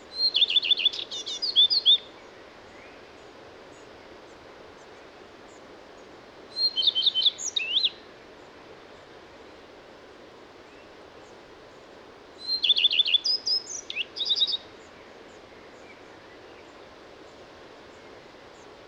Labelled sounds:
Common Redstart (Phoenicurus phoenicurus)
- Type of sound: song